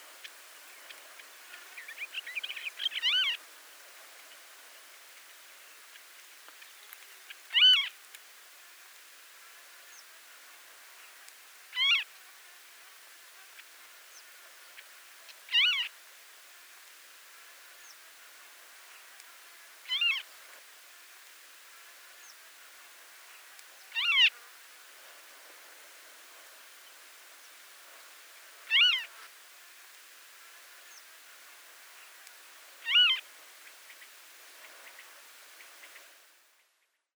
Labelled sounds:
Western Marsh Harrier (Circus aeruginosus)
- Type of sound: call